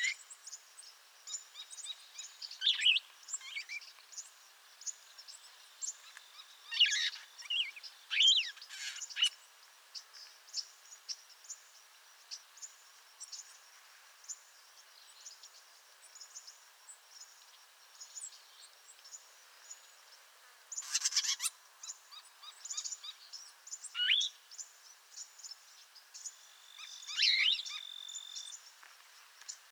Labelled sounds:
Plumbeous Vireo (Vireo plumbeus)